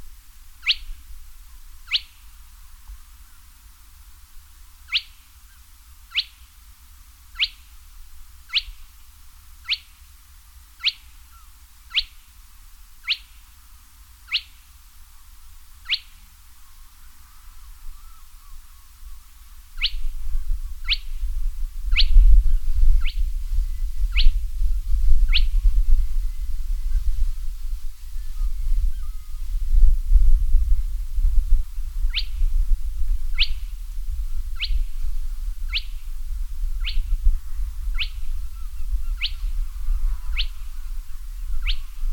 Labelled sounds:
Spotted Crake (Porzana porzana)
- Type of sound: song